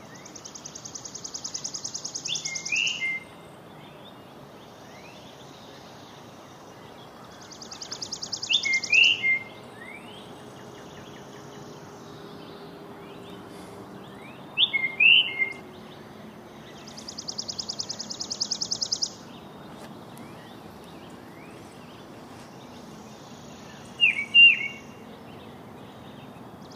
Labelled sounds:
Tufted Titmouse (Baeolophus bicolor)
- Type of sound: song